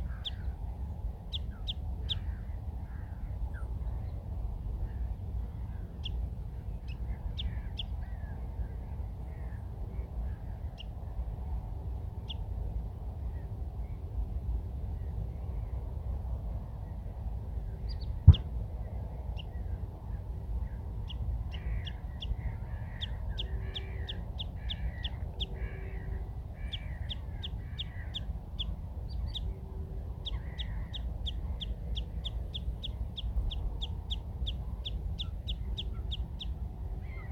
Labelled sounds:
Wood Sandpiper (Tringa glareola)
- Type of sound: alarm call